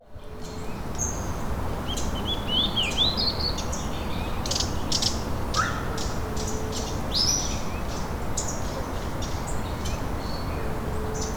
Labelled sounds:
Golden-crowned Warbler (Basileuterus culicivorus)
- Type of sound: call, song
- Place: Santuario Bosque de Niebla, Mexico
- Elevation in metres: 1400
- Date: 2017-03-21 10:00